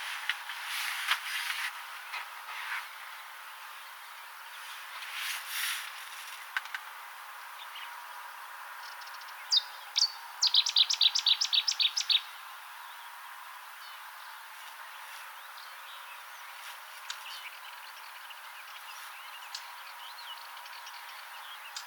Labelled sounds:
Cetti's Warbler (Cettia cetti)
- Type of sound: song